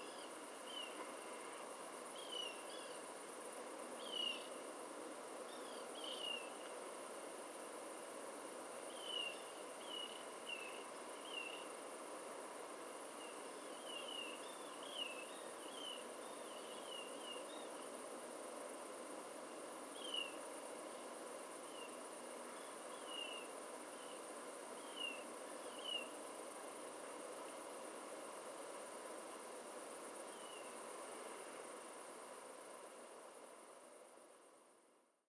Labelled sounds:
Arctic Tern (Sterna paradisaea)
- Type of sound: nocturnal flight call